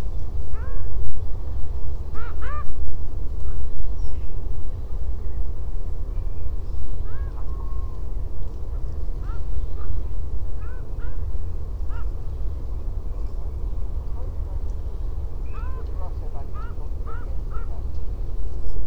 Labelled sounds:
Northern Raven (Corvus corax)
- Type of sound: flight call